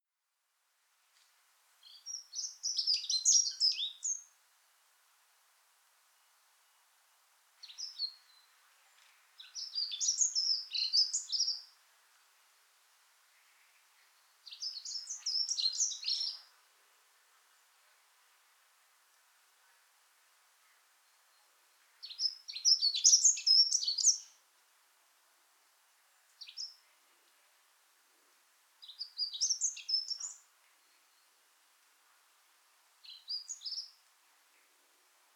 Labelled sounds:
Dunnock (Prunella modularis)
- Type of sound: song
- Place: Arnhem, Arnhem, Gelderland, Netherlands
- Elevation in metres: 40
- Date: 2016-09-30 07:49